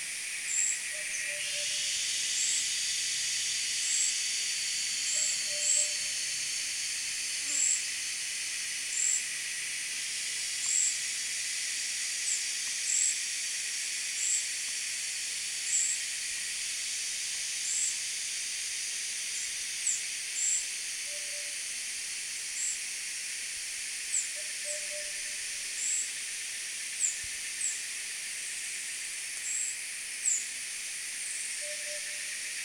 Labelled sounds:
Scaly Thrush (Zoothera dauma)
- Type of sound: call